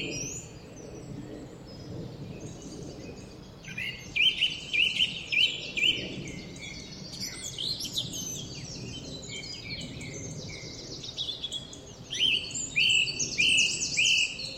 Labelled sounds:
Song Thrush (Turdus philomelos)
- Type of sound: song